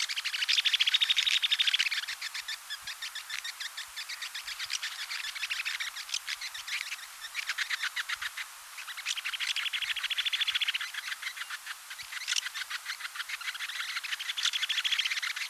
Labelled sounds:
Canyon Canastero (Asthenes pudibunda)
- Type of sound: call
- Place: Santa Eulalia Valley, Lima, Peru
- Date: 2008-08-10 07:30
- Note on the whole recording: ID certainty 100%. (Archiv. tape 539 side A track 139 seq. B)